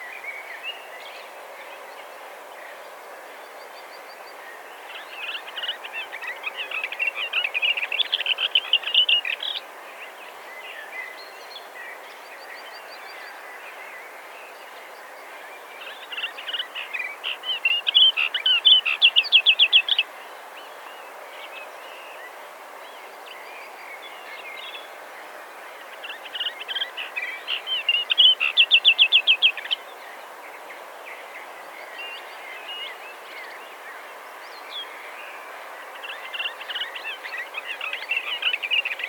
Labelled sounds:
Booted Warbler (Iduna caligata)
- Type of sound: song